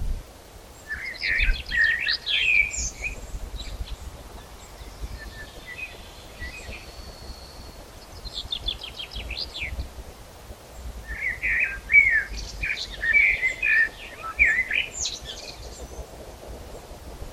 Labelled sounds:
Common Blackbird (Turdus merula)
- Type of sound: song